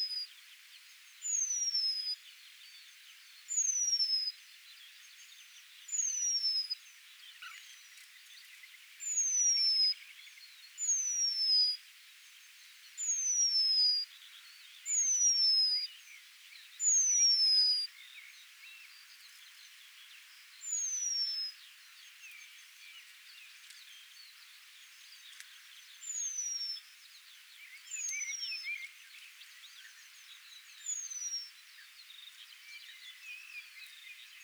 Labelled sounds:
Eurasian Penduline Tit (Remiz pendulinus)
- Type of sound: song